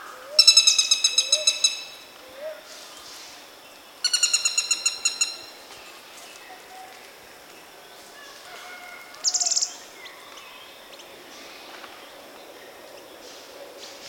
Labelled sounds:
Greater Flameback (Chrysocolaptes guttacristatus)
- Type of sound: call
- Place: Nameri Eco Camp, Assam, India
- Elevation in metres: 90
- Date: 2017-02-26 05:45
- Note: At Nameri Eco Camp at dawn